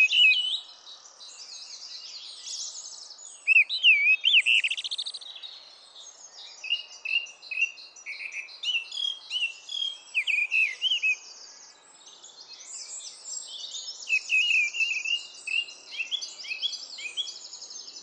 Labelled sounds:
Mistle Thrush (Turdus viscivorus)
- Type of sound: song